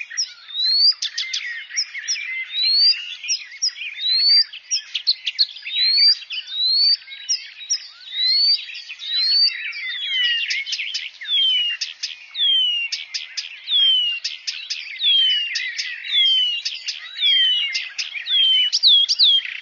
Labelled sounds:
Blyth's Reed Warbler (Acrocephalus dumetorum)